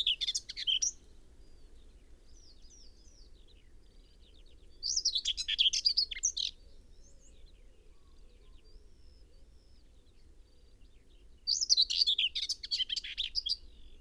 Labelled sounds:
Common Whitethroat (Curruca communis)
- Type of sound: song